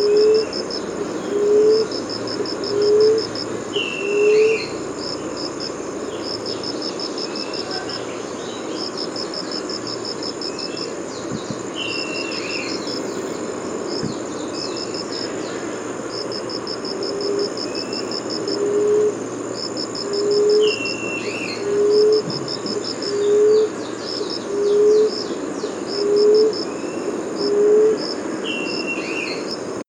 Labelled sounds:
Common Emerald Dove (Chalcophaps indica)
- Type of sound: song